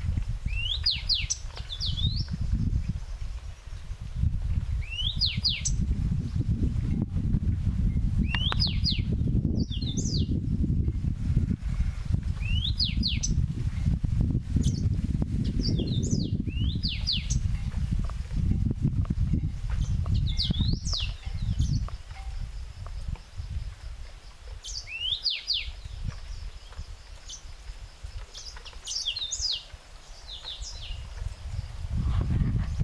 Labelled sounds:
Yellow-fronted Canary (Crithagra mozambica)
- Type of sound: song